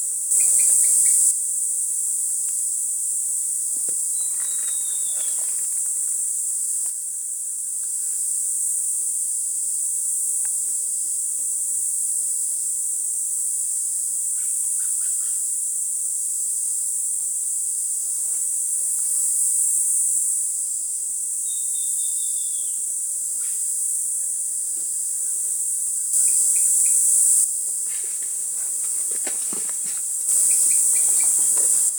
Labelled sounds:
Long-crested Pygmy Tyrant (Lophotriccus eulophotes)
- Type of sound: call
- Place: Ramal do Noca, Rio Branco, Acre, Brazil
- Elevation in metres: 200
- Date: 2018-08-01 16:00
- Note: I have amplified those parts of the cut (x3) featuring the Lophotriccus